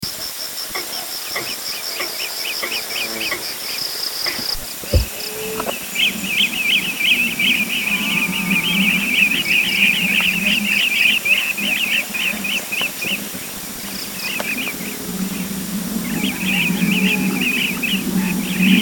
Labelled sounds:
Blue-throated Bee-eater (Merops viridis)
- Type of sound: call
- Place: Sibuyan Island, Romblon Province, Philippines
- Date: 2002-01-07
- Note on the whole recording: flock calls from at least 40 birds